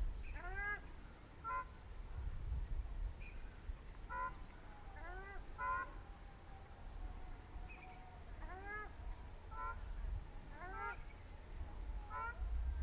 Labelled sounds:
Ruddy Shelduck (Tadorna ferruginea)
- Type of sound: duet